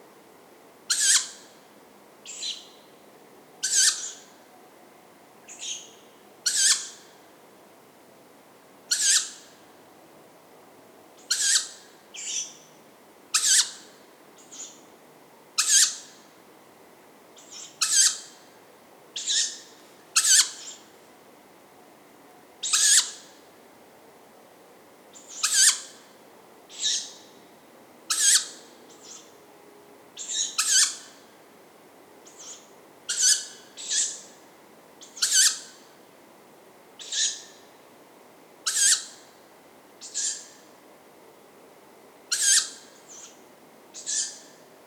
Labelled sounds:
Tawny Owl (Strix aluco)
- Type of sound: begging call